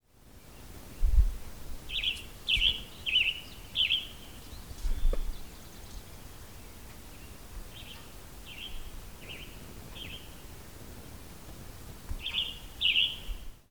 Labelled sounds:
Western Tanager (Piranga ludoviciana)
- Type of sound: song
- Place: Stonewall, Las Animas Cty, Colorado, United States
- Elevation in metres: 2300
- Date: 2018-06-21 14:26